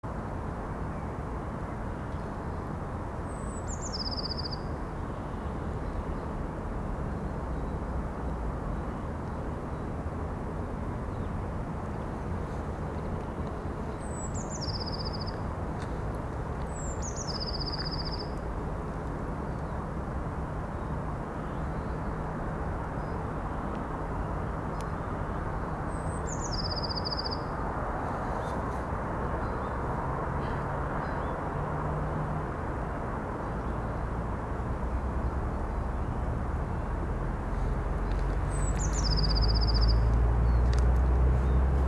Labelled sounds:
Eurasian Blue Tit (Cyanistes caeruleus)
- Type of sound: song
- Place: Botanicheskiy sad (near Cheboksary), Gorod Cheboksary, Chuvashia Republic, Russian Federation
- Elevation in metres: 180
- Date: 2020-03-28 11:30